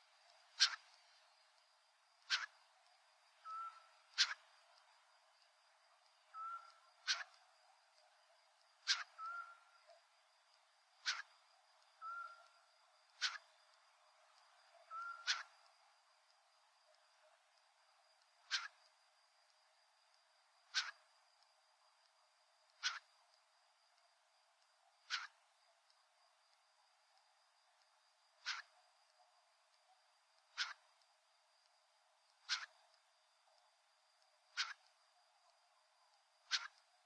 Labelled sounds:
Eurasian Scops Owl (Otus scops)
- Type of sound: begging call